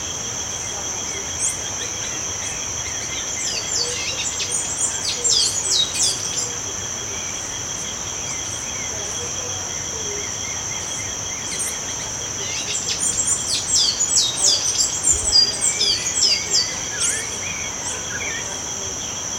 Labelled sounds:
Palm Tanager (Thraupis palmarum)
- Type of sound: song
- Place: Santa Marta, Magdalena, Colombia
- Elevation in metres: 1000
- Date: 2012-04-27 08:00